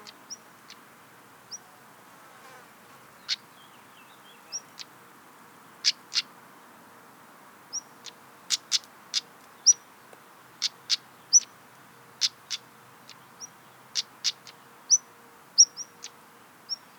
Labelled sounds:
European Stonechat (Saxicola rubicola)
- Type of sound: call